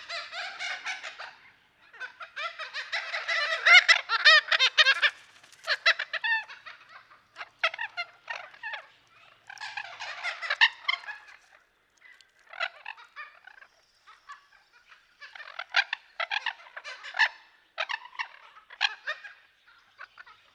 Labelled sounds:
Maroon-fronted Parrot (Rhynchopsitta terrisi)
- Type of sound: call